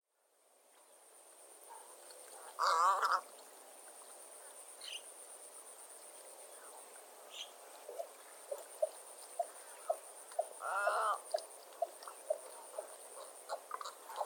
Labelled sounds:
Little Egret (Egretta garzetta)
- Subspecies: garzetta
- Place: Tanjung Karang, Selangor, Malaysia
- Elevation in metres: 0
- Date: 2023-04-23 18:00